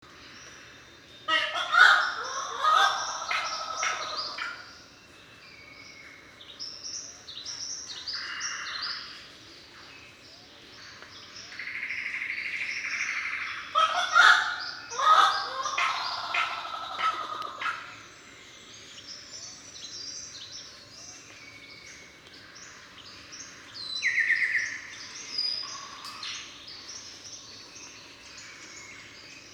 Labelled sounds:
Orange-footed Scrubfowl (Megapodius reinwardt)
- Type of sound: song
- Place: Curtain Fig National park, Yungaburra, Queensland, Australia
- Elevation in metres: 750
- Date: 2011-11-04 07:00